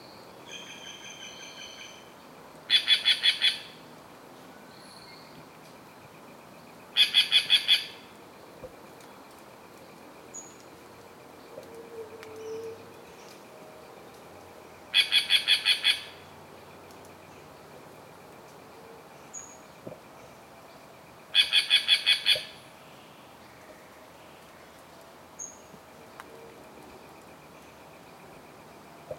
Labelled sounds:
Green Jay (Cyanocorax luxuosus)